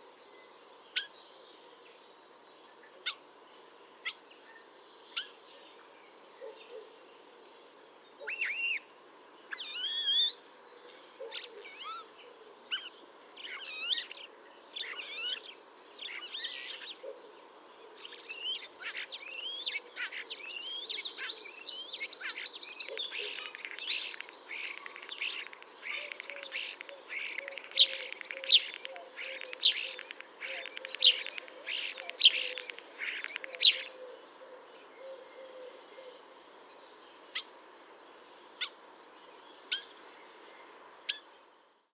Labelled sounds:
Common Starling (Sturnus vulgaris)
- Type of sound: song